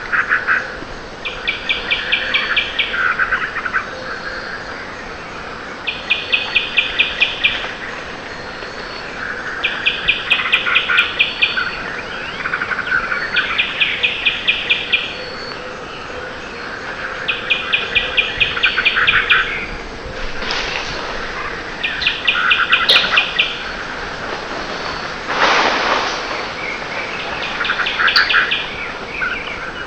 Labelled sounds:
Green-backed Camaroptera (Camaroptera brachyura)
- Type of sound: call
- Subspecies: pileata
- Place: Jozani Forest NP, Kusini, Unguja South Region, Tanzania
- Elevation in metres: 20
- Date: 2021-01-09 06:39